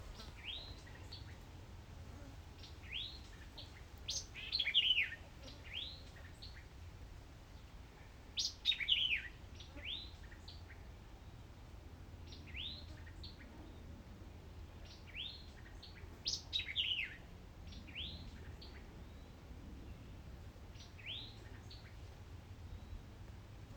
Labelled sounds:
White-eyed Vireo (Vireo griseus)
- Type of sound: song
- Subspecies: griseus
- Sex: male
- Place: Blue Ridge (near Purcellville), Loudoun County, Virginia, United States
- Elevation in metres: 170
- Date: 2020-06-07 18:09
- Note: Pair of birds counter-singing. One was about 3m from the observer and the other 10-15m. Habitat was classic WEVI habitat: early successional old field with dense shrubs and small hardwoods < 6m tall